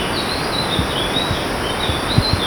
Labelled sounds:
Indigo Flycatcher (Eumyias indigo)
- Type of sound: song
- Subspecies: indigo
- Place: Gunung Gede National Park, Java, Indonesia
- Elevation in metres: 1500
- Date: 1996-04-06